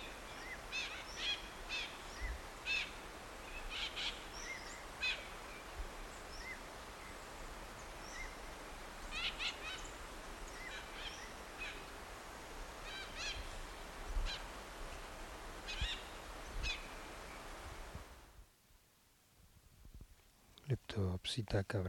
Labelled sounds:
Golden-plumed Parakeet (Leptosittaca branickii)
- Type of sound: call